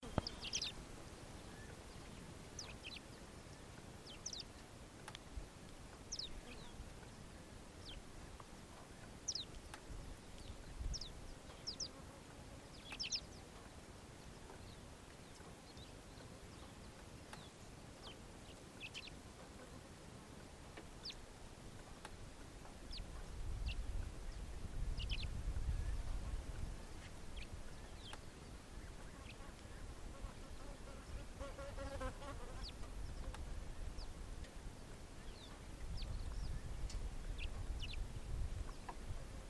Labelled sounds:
Fischer's Sparrow-Lark (Eremopterix leucopareia)
- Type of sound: song
- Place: Buffalo Springs and Samburu Reserves, Isiolo, Kenya
- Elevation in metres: 850
- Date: 2015-04-05 12:00